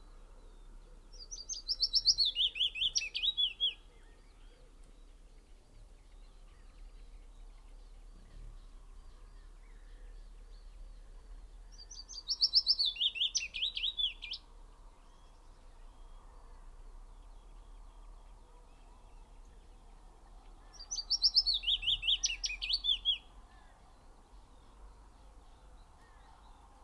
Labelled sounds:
Willow Warbler (Phylloscopus trochilus)
- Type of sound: song